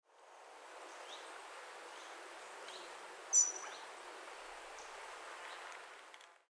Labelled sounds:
Dunnock (Prunella modularis)
- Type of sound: call
- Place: Gmina Dzierzgowo, Mława County, mazowieckie, Poland
- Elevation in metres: 160
- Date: 2016-09-20 11:00